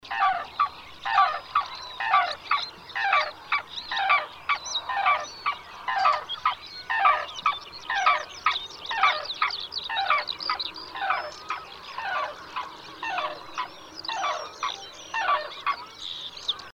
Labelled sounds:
White-naped Crane (Antigone vipio)
- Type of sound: call
- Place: Terkhiin Tsagaan Nuur, Mongolia
- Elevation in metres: 2100
- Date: 2013-06-09 7:07